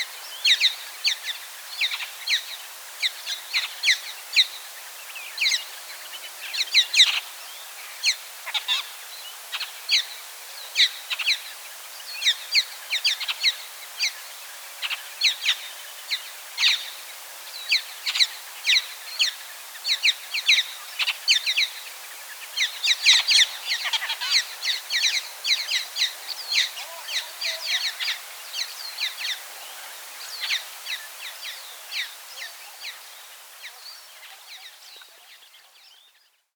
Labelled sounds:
Austral Blackbird (Curaeus curaeus)
- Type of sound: call